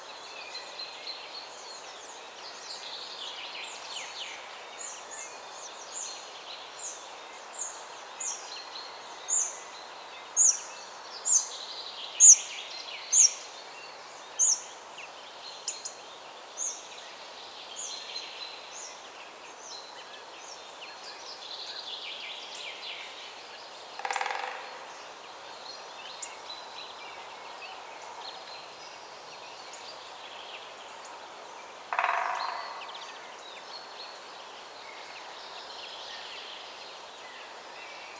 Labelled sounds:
Hawfinch (Coccothraustes coccothraustes)
- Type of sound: flight call
- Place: Włodawa (near Wlodawa), włodawski, lubelskie, Poland
- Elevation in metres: 170
- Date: 2019-03-20 09:00